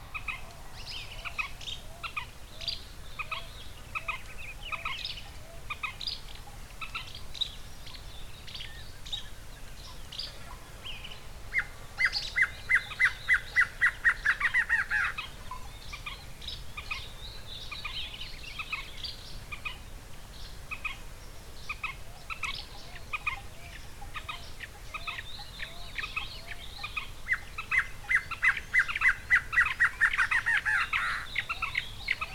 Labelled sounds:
Silvery-cheeked Antshrike (Sakesphorus cristatus)
- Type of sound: song